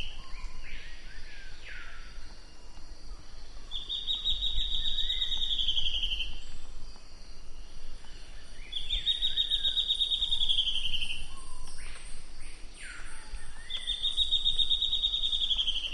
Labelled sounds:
Rufous-faced Antbird (Myrmelastes rufifacies)
- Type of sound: song